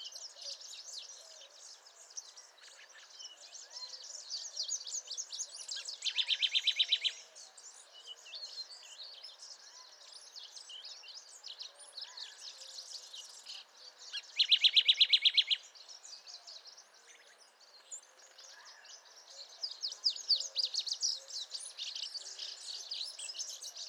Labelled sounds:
Indigo Bunting (Passerina cyanea)
- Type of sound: song